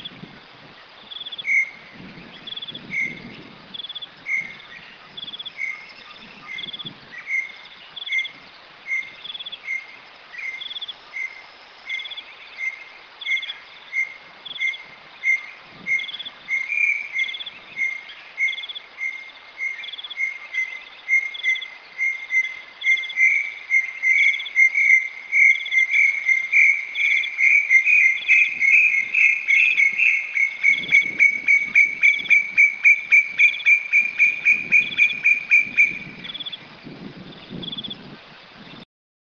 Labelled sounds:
Brown Tinamou (Crypturellus obsoletus)
- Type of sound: song